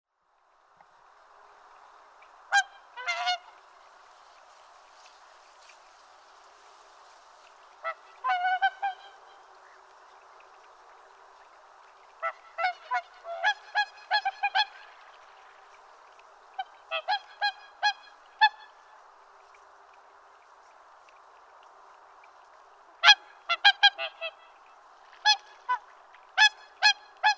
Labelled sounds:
Whooper Swan (Cygnus cygnus)
- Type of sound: alarm call
- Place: Gmina Zatory (near Burlaki), pułtuski, mazowieckie, Poland
- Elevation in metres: 70
- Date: 2020-02-09 16:30